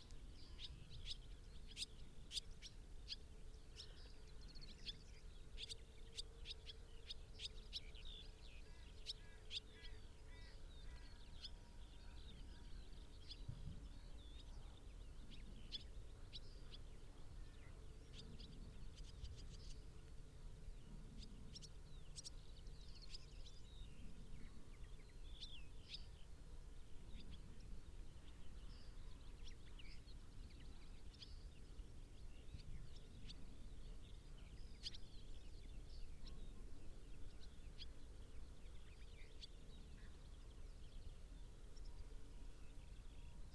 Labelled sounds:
Barn Swallow (Hirundo rustica)